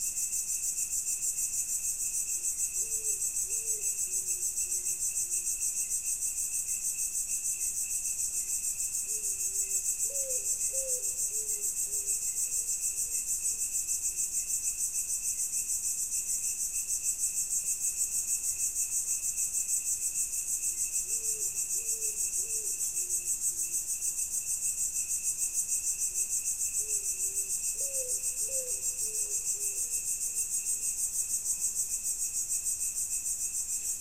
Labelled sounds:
Western Bronze-naped Pigeon (Columba iriditorques)
- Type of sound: song